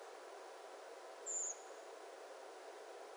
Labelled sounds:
Redwing (Turdus iliacus)
- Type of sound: flight call, nocturnal flight call
- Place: Arrondissement de Caen (near Feuguerolles-Bully), Calvados, Normandie, France
- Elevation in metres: 60
- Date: 2024-03-11 00:20